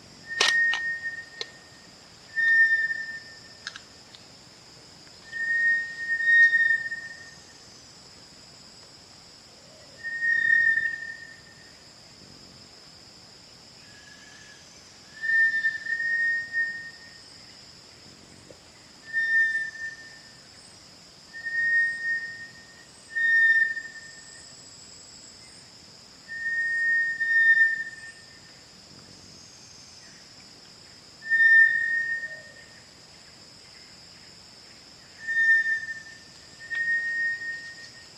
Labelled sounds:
Cinereous Tinamou (Crypturellus cinereus)